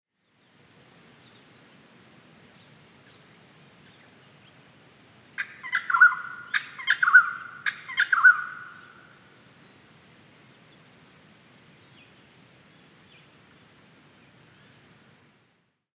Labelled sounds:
Noisy Friarbird (Philemon corniculatus)
- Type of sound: song
- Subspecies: monachus
- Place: The Pilliga, New South Wales, Australia
- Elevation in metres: 320
- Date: 2020-06-27 08:00